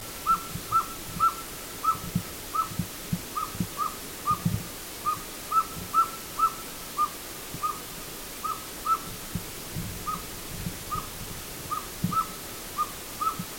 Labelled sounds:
Northern Saw-whet Owl (Aegolius acadicus)
- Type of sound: call
- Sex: male
- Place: Angeles Crest Highway mile 60.7, San Gabriel Mountains, Los Angeles County, California, United States
- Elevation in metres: 2100
- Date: 2017-06-07 00:36
- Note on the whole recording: Male advertising toots recorded on a north-facing slope with Jeffrey pine, sugar pine, white fir, and montane chaparral. Recorded at a range of about 40 meters. Equipment: Sony PCM-M10 recorder, Sennheiser ME62 microphone, and a Telinga 22 inch parabolic dish. Edits to the file: trimmed at both ends and normalized to -3 dB